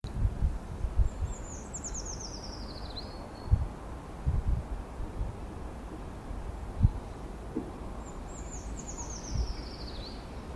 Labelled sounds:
Eurasian Treecreeper (Certhia familiaris)
- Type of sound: song
- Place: Veterans Park, Lappeenranta, South Karelia, Finland
- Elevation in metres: 20
- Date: 2021-04-06 07:35